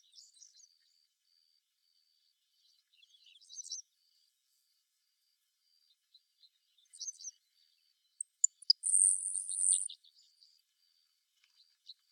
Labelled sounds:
Grasshopper Sparrow (Ammodramus savannarum)
- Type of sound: song